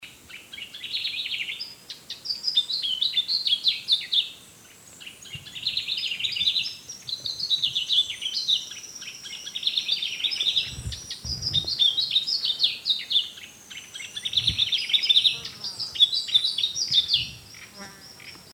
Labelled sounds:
Two-banded Warbler (Myiothlypis bivittata)
- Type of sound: duet, song
- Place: Jujuy: 4 km WNW monolith in PN Calilegua, Argentina
- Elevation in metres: 1500
- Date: 2000-02-07 10:00
- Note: Tape ref. A 230-240